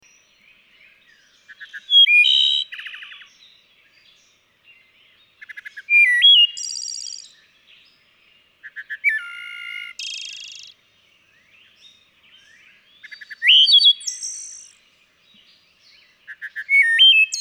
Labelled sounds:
Wood Thrush (Hylocichla mustelina)
- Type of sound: dawn song
- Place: Lowden-Miller State Forest, Ogle County, Illinois, United States
- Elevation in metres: 240
- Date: 2021-06-19 04:30